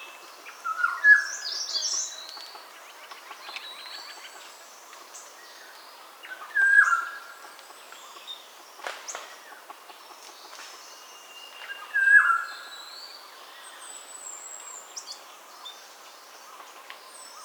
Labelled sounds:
Maroon Oriole (Oriolus traillii)
- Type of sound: song